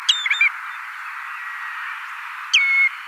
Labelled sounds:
Common Redshank (Tringa totanus)
- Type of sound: alarm call
- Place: Howth Port (near Dublin), Fingal, County Dublin, Ireland
- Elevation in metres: 0
- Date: 2017-01-24 08:30
- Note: call of a flushed bird